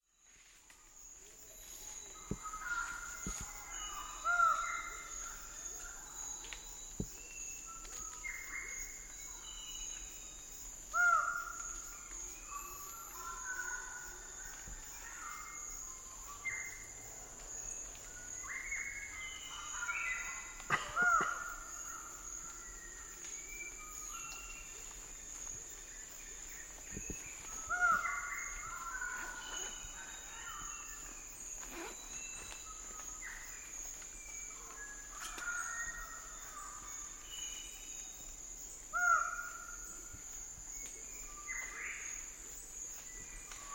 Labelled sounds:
Twelve-wired Bird-of-paradise (Seleucidis melanoleucus)
- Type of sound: call
- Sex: male
- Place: Kwatu Lodge, Ketu River (Elevala River tributary), Western Province, Papua New Guinea
- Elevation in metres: 40
- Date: 2017-07-30 07:00
- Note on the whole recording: Not seen; calling from out of view near display post where bird seen yesterday morning. Same individual as XC386015